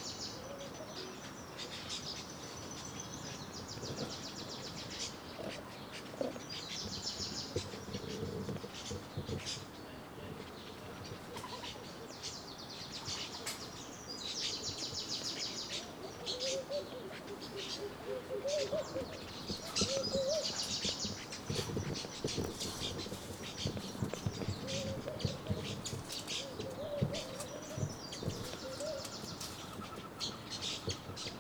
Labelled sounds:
Bronze Mannikin (Spermestes cucullata)
- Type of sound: song